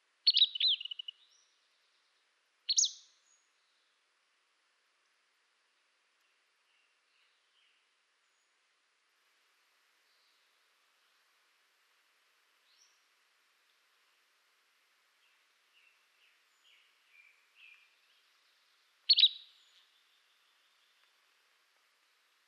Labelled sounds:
Buff-breasted Flycatcher (Empidonax fulvifrons)
- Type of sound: song phrases